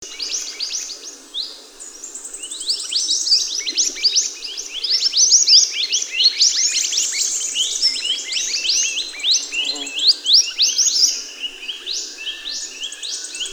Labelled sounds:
Orange Minivet (Pericrocotus flammeus)
- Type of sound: call
- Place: Tambdi Surla, Bhagwan Mahaveer Wildlife Sanctuary, Goa, India
- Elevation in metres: 190
- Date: 2009-05-05 10:00